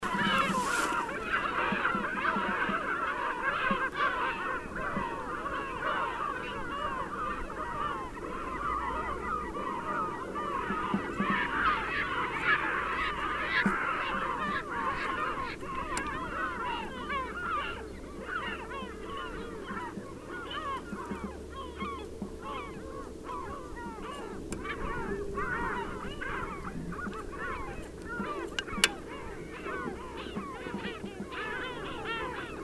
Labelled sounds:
Caspian Gull (Larus cachinnans)
- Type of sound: alarm call
- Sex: female, male
- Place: Urszulin (near Zabrodzie), Włodawa County, Lublin Voivodeship, Poland
- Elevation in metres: 160
- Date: 2012-03-12 11:30
- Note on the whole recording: On White-tailed Eagle; colony of about 32 pairs or more; some birds can be hybrids among L. cachinans and L. Larus michahellis, Still about 35 cm deep ice on the lake